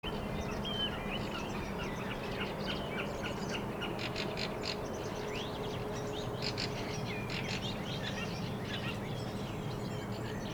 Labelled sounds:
Common Snipe (Gallinago gallinago)
- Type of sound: call, song
- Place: Cheboksary, gorod Cheboksary, Республика Чувашская - Чувашия, Russian Federation
- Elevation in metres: 190
- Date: 2020-04-15 04:00